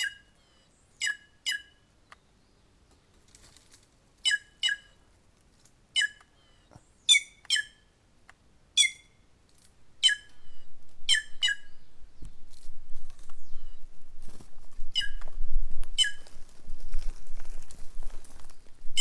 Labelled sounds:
White-naped Jay (Cyanocorax cyanopogon)
- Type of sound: song